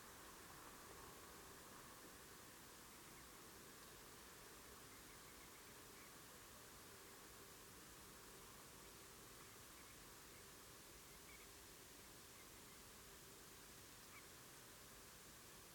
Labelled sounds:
Bar-tailed Godwit (Limosa lapponica)
- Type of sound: flight call, nocturnal flight call
- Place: Chesterton, Cambridge, United Kingdom
- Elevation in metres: 10
- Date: 2020-04-25 01:44
- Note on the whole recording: Closest from around 0:30 onwards